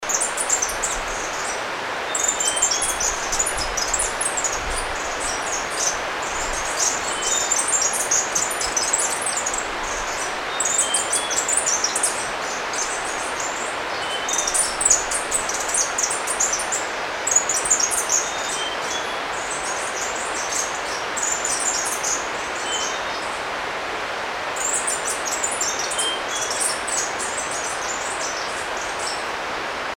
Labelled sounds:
Black-eared Warbler (Basileuterus melanotis)
- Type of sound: song
- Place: Cerro Colorado, Comarca Ngobe-Bugle (formerly Chiriqui province), Panama
- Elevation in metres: 1600
- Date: 2013-08-09 09:00
- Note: Birds in a mixed species flock. River noise in background